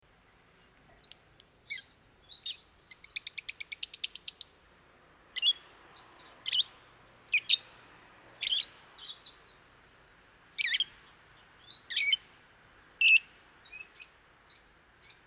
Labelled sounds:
Rosy-faced Lovebird (Agapornis roseicollis)
- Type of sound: call
- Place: Encanto Park, Phoenix, Maricopa Co., Arizona, United States
- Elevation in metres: 340
- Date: 2014-08-28 09:50
- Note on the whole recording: natural vocalization; calls from the same pair as in XC267027, perched near the top of a palm tree